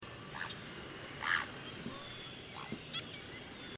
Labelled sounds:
Great Blue Heron (Ardea herodias)
- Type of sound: call
- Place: Pelee (near Leamington), Essex County, Ontario, Canada
- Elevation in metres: 180
- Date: 2019-05-14 21:00